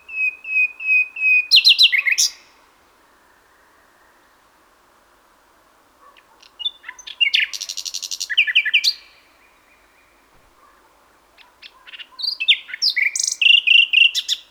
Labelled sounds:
Common Nightingale (Luscinia megarhynchos)
- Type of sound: song